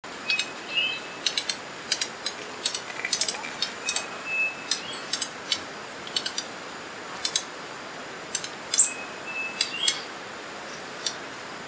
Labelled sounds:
Fork-tailed Woodnymph (Thalurania furcata)
- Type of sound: song
- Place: Nerópolis, Goiás-Fundação Paulo de Tarso, Brazil
- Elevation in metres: 850
- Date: 2017-08-20 11:17